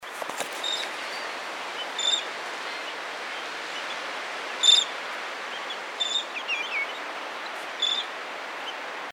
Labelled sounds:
Royal Tern (Thalasseus maximus)
- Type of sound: call
- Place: East Jetty, Cameron Par., LA, United States
- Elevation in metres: 0
- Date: 2013-11-18 16:30
- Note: Natural calls from a first winter-plumaged bird flying by over mudflats by Gulf with incoming tide